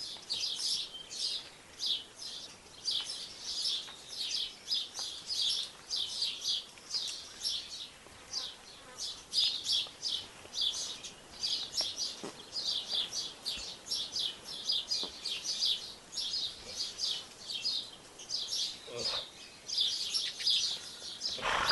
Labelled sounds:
House Sparrow (Passer domesticus)